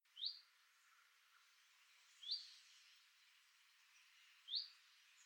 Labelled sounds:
Common Chiffchaff (Phylloscopus collybita)
- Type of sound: call
- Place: Gap, Hautes-Alpes, Provence-Alpes-Côte d'Azur, France
- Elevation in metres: 750
- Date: 2020-09-16 07:00